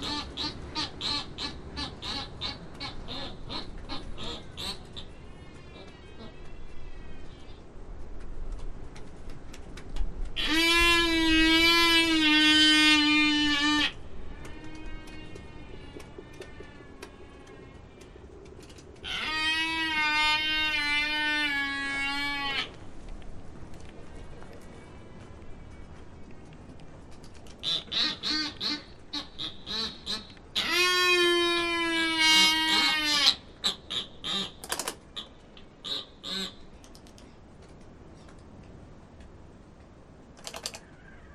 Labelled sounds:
Buller's Albatross (Thalassarche bulleri)
- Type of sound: call